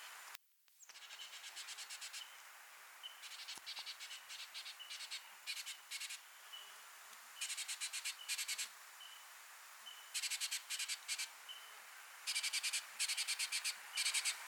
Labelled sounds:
Oak Titmouse (Baeolophus inornatus)
- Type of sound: call